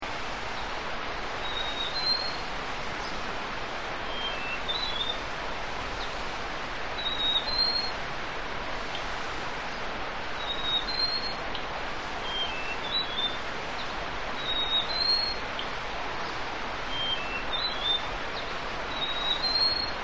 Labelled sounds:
Slaty-backed Nightingale-Thrush (Catharus fuscater)
- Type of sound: song
- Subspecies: mentalis
- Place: Río Milluni low camp, near Titi Amaya; Inquisivi, La Paz, Bolivia
- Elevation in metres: 3100
- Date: 1993-11-21 6:20